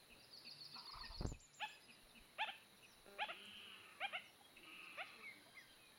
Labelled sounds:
Little Crake (Zapornia parva)
- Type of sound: alarm call
- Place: Świdwie Nature Reserve, Powiat policki, Województwo zachodniopomorskie, Poland
- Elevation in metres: 10
- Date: 2020-04-22 21:00